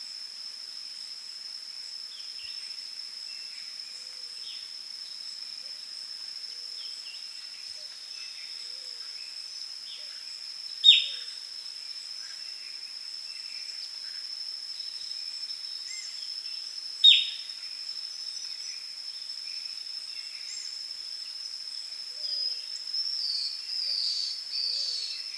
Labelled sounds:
Rufous-capped Antthrush (Formicarius colma)
- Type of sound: call